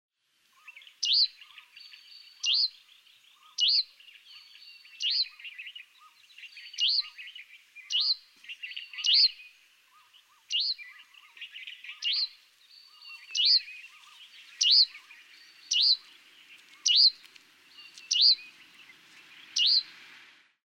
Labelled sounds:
Black-throated Prinia (Prinia atrogularis)
- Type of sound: song
- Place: Shilong - Cherrapunjee rd, Meghalaya, India
- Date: 2018-03-27 18:00